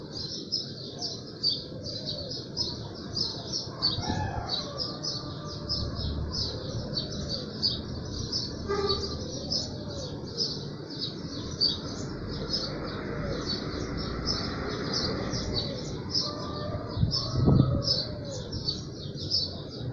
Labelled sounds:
African Collared Dove (Streptopelia roseogrisea)
- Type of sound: song
- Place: Centro Suroeste de la Ciudad, Holguín, Cuba
- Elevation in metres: 130
- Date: 2022-05-26 13:56